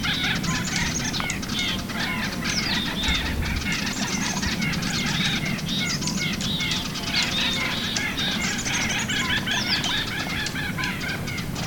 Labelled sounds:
Northern Pygmy Owl (Glaucidium californicum)
- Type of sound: call
- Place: Pacific Crest Trail mile 422, Los Angeles County, California, United States
- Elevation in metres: 1700
- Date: 2018-01-14 13:23